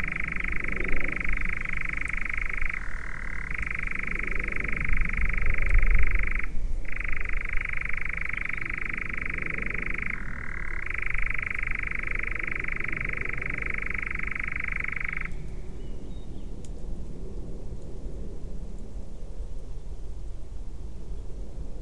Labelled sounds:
European Nightjar (Caprimulgus europaeus)
- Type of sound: song